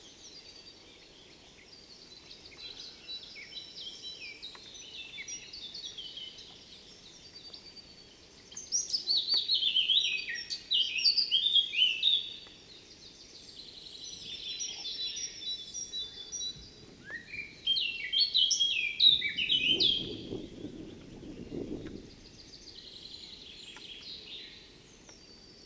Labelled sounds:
Eurasian Blackcap (Sylvia atricapilla)